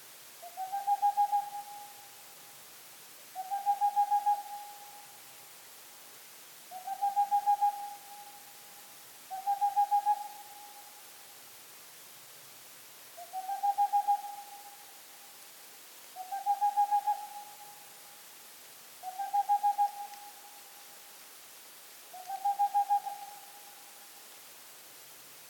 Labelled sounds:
Boreal Owl (Aegolius funereus)
- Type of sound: song